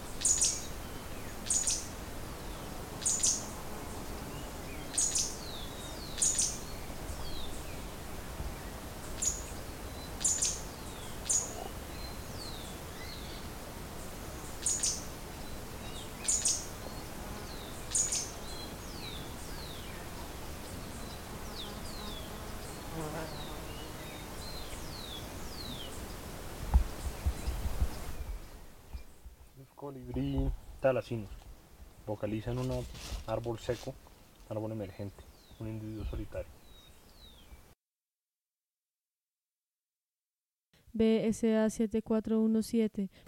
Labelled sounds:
Lesser Violetear (Colibri cyanotus)
- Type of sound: song